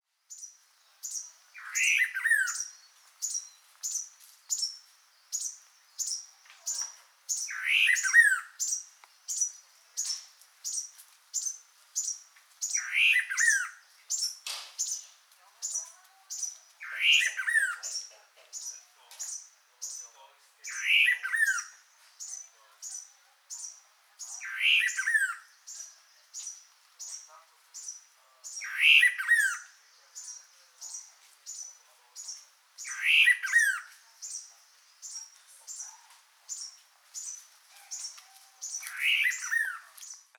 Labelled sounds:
Silver-eared Laughingthrush (Trochalopteron melanostigma)
- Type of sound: song, subsong
- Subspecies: melanostigma
- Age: adult
- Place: Doi Inthanon National Park, Summit, Thailand
- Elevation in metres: 2500
- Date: 2022-04-11 10:00